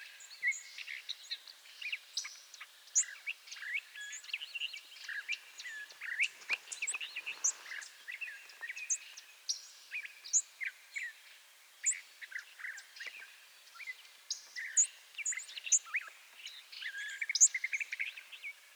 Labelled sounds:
Curve-billed Thrasher (Toxostoma curvirostre)
- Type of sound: song